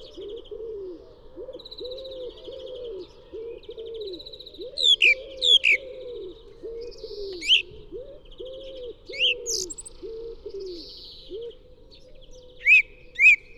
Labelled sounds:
Song Thrush (Turdus philomelos)
- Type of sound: song